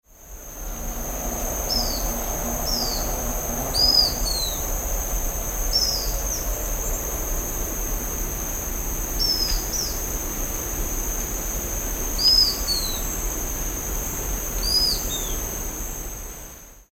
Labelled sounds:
Ruddy-tailed Flycatcher (Terenotriccus erythrurus)
- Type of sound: call, song, call or song during courtship
- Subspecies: fulvigularis
- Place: Esmeraldas: La Pampa near Cayapas-Mataje Ecological Reserve, Ecuador
- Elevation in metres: 5
- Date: 1999-12-15